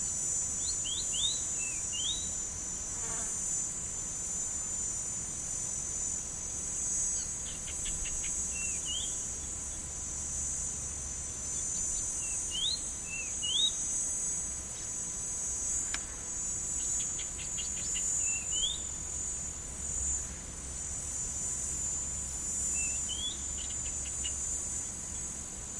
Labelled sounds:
Chestnut-vented Warbler (Curruca subcoerulea)